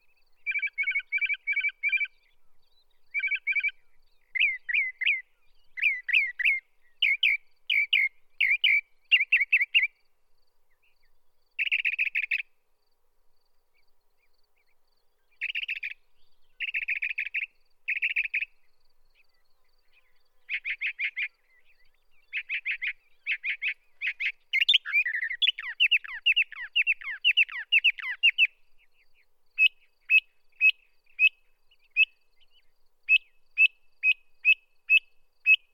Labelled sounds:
Northern Mockingbird (Mimus polyglottos)
- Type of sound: song